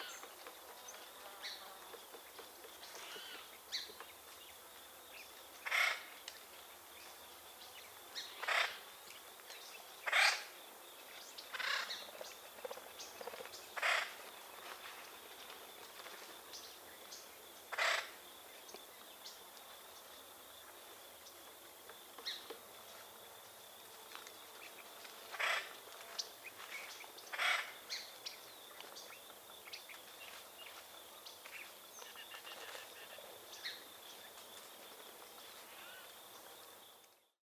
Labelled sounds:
Acorn Woodpecker (Melanerpes formicivorus)
- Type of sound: call